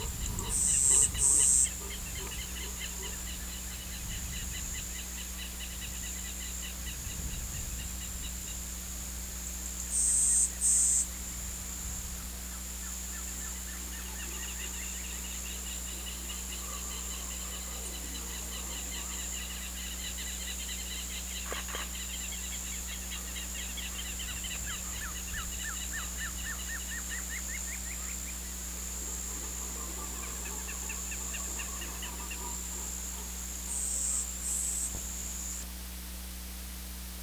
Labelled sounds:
Yellow-browed Sparrow (Ammodramus aurifrons)
- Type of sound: song